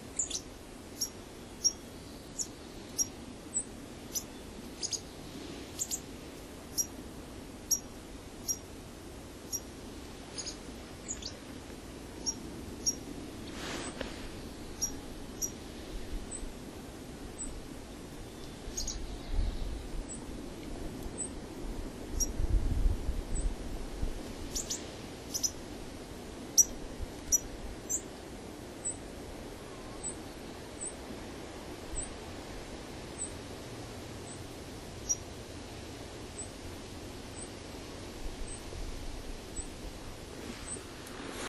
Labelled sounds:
White-crowned Sparrow (Zonotrichia leucophrys)
- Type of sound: call